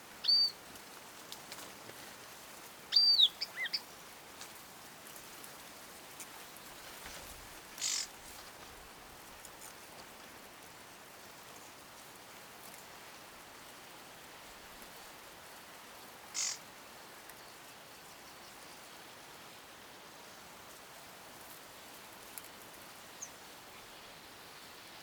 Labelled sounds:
Paddyfield Warbler (Acrocephalus agricola)